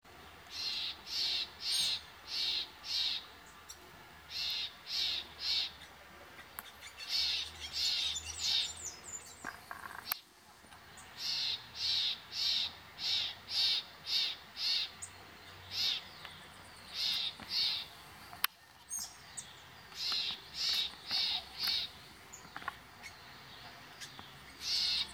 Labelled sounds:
House Wren (Troglodytes aedon)
- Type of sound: call
- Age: adult
- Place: Fusagasugá, Cundinamarca, Barrio Manila, Colombia
- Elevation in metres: 1700
- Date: 2022-09-29 11:30
- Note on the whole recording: Two species of birds near this